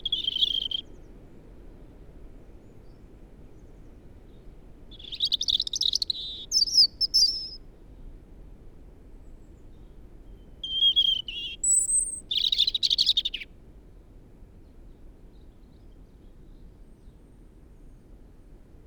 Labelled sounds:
European Robin (Erithacus rubecula)
- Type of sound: song